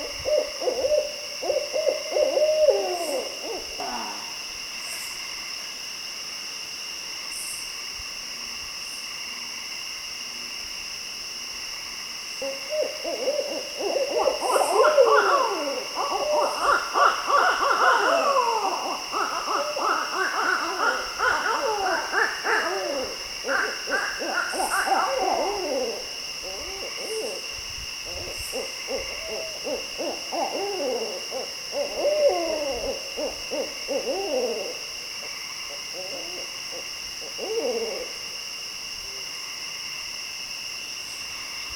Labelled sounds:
Barred Owl (Strix varia)
- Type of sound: call